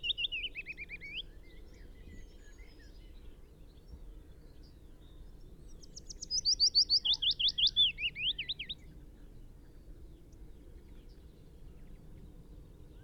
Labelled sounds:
Willow Warbler (Phylloscopus trochilus)
- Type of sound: song